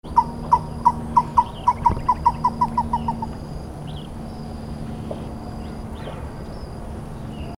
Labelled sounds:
Lesser Coucal (Centropus bengalensis)
- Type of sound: call
- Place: Punggol Bharat, Singapore
- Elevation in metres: 10
- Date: 2017-06-03 11:00